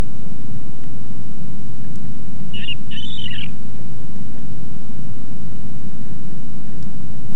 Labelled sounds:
Water Rail (Rallus aquaticus)
- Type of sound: nocturnal flight call
- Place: Tacumshane, Wexford, County Wexford, Ireland
- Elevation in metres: 0
- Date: 2022-03-01 21:48